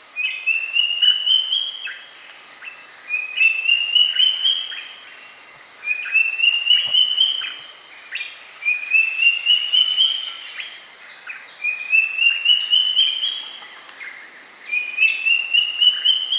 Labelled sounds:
Square-tailed Drongo-Cuckoo (Surniculus lugubris)
- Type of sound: song